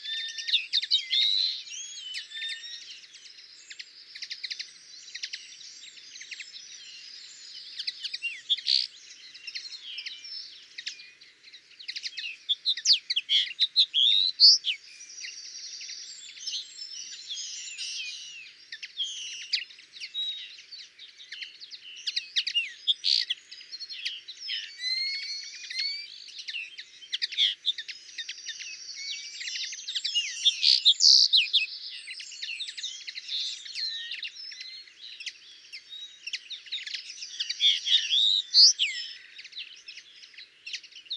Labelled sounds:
Common Linnet (Linaria cannabina)
- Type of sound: song